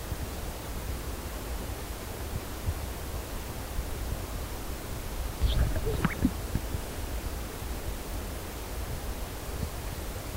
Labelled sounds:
Sage Grouse (Centrocercus urophasianus)
- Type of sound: Song?